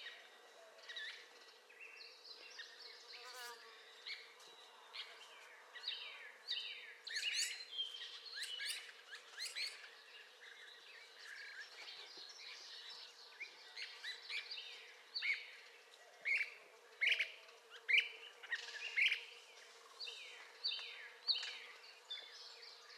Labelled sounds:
Nutting's Flycatcher (Myiarchus nuttingi)
- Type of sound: call